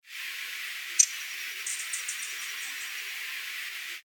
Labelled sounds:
Rufous-tailed Hummingbird (Amazilia tzacatl)
- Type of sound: flight call
- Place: Reserva Las Tangaras, Mindo, Pichincha, Ecuador
- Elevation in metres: 1400
- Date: 2013-12-11 13:44
- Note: Agonistic behavior of an individual. Habitat: feeder, riparian, secondary forest